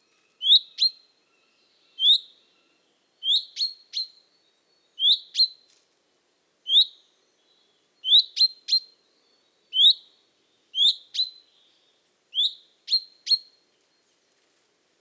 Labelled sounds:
Common Chaffinch (Fringilla coelebs)